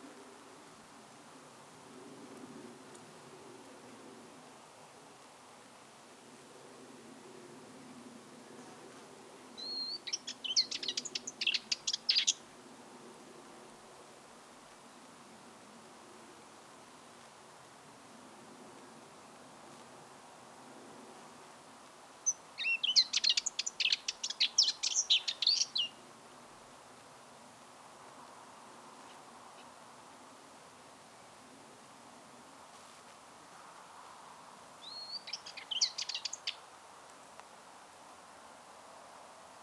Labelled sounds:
Eastern Subalpine Warbler (Curruca cantillans)
- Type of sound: song